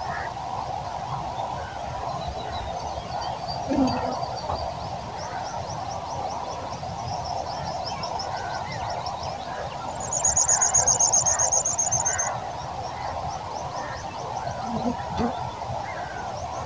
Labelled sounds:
Jerdon's Bush Lark (Mirafra affinis)